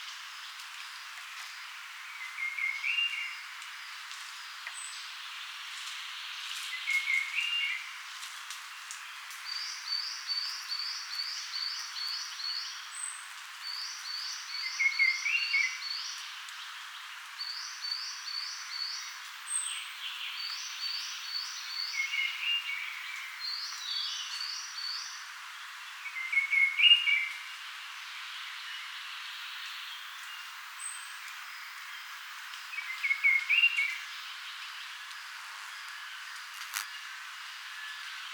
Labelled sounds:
Dapple-throat (Arcanator orostruthus)
- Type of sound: song